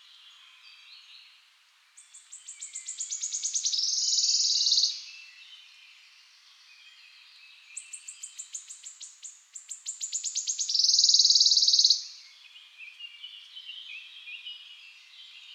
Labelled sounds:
Wood Warbler (Phylloscopus sibilatrix)
- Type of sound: song